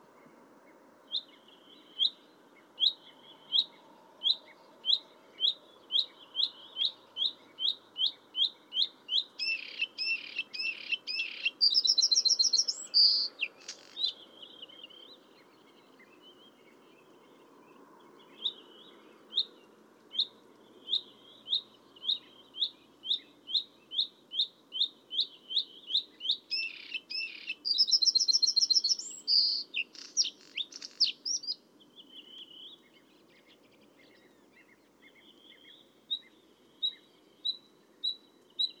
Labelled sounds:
Bluethroat (Luscinia svecica)
- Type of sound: song
- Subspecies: cyanecula
- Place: Hössjö, Umeå, Västerbottens län, Sweden
- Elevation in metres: 80
- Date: 2018-05-27 23:00